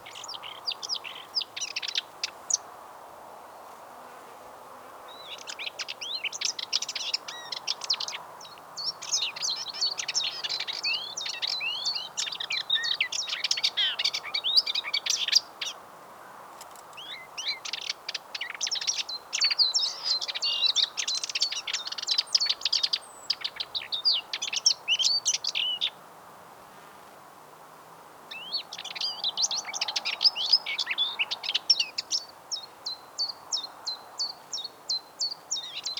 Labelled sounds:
Eastern Subalpine Warbler (Curruca cantillans)
- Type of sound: song